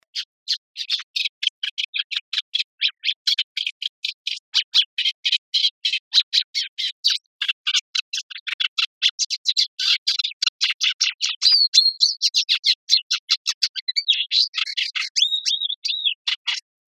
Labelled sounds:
African Reed Warbler (Acrocephalus baeticatus)
- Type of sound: song
- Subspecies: baeticatus
- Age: adult
- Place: Pixley Ka Seme Local Municipality (near Wakkerstroom), Eastvaal District Council, Mpumalanga, South Africa
- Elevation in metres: 1700
- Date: 2006-12-22 06:30